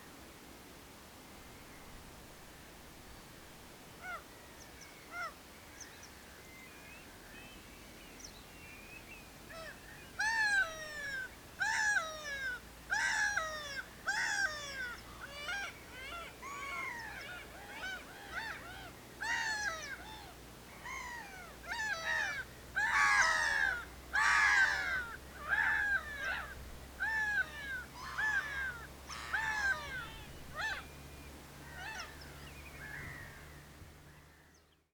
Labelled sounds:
Black-headed Gull (Chroicocephalus ridibundus)
- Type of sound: call